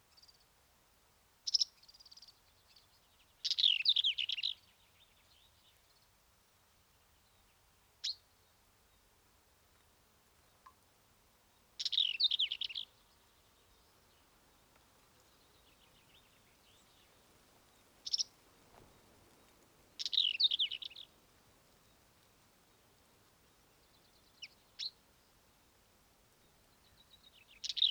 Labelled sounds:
Western Black-eared Wheatear (Oenanthe hispanica)